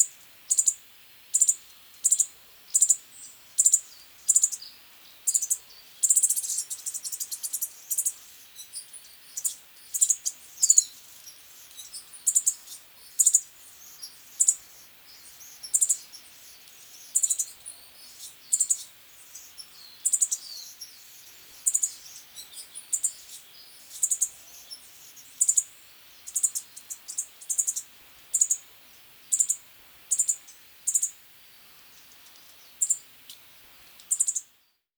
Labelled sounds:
Orange-crowned Warbler (Leiothlypis celata)
- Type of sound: begging call